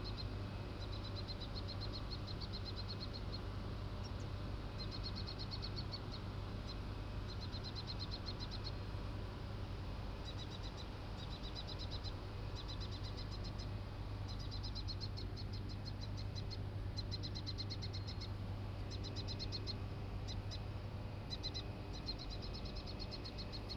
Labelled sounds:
Ashy Prinia (Prinia socialis)